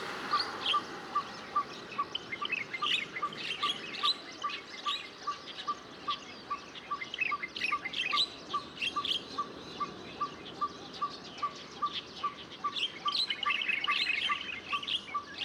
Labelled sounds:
White-breasted Waterhen (Amaurornis phoenicurus)
- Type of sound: call